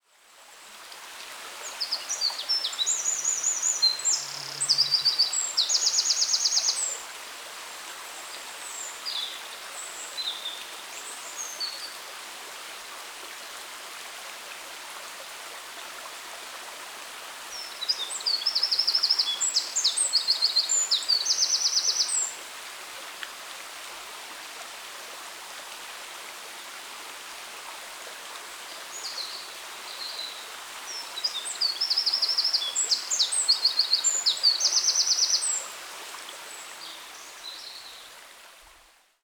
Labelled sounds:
Eurasian Wren (Troglodytes troglodytes)
- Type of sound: song
- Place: Tobel, Schlins, Vorarlberg, Austria
- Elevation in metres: 550
- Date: 2021-06-20 08:30
- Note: ZOOM H4n Pro, amplified 5x + highpass filter 1000Hz 6dB (Audacity), Individuum 2